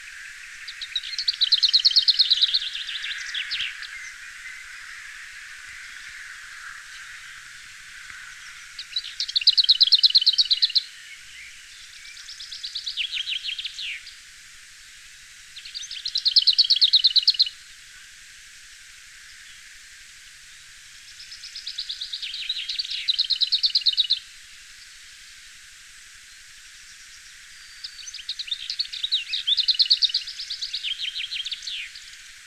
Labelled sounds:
Lesser Whitethroat (Curruca curruca)
- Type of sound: song
- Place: Berlin, Berlin, Germany
- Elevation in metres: 50
- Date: 2013-05-09 09:00